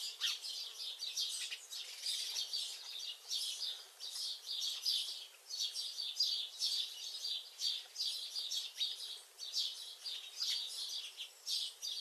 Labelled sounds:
House Sparrow (Passer domesticus)